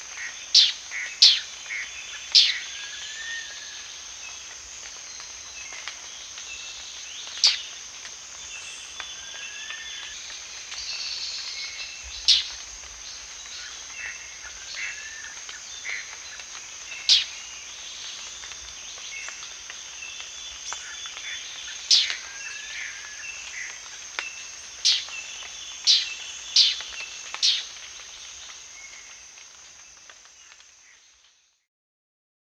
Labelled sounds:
Wedge-billed Woodcreeper (Glyphorynchus spirurus)
- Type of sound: call